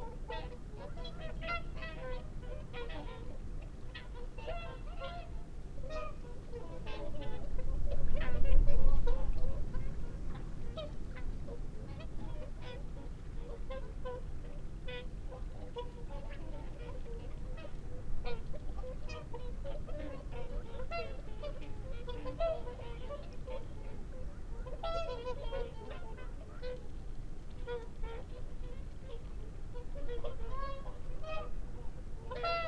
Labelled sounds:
Whooper Swan (Cygnus cygnus)